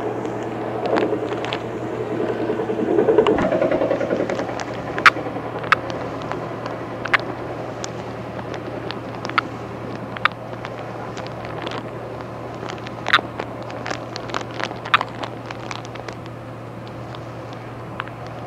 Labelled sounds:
Dendropsophus marmoratus